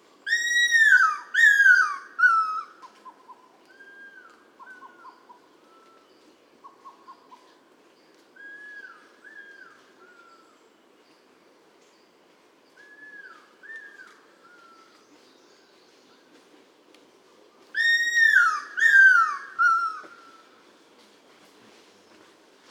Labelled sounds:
Cuckoo Roller (Leptosomus discolor)
- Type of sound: song